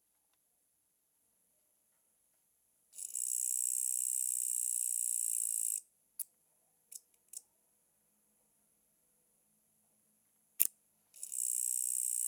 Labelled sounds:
Heath Bushcricket (Gampsocleis glabra)
- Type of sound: rivalry song